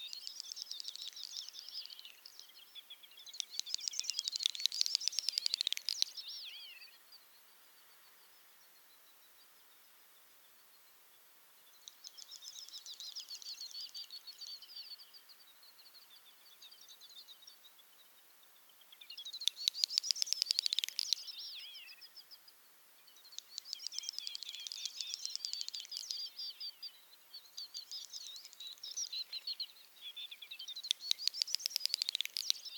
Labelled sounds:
Great Snipe (Gallinago media)
- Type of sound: song